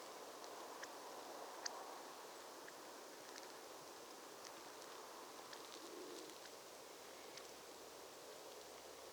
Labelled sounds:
Hawfinch (Coccothraustes coccothraustes)
- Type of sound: call
- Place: Saint-Léger-en-Yvelines, Yvelines, Île-de-France, France
- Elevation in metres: 130
- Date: 2021-01-10 08:00